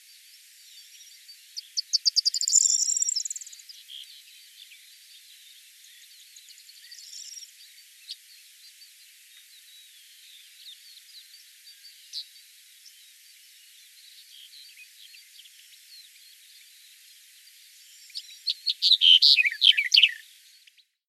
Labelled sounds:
Black-headed Bunting (Emberiza melanocephala)
- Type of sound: song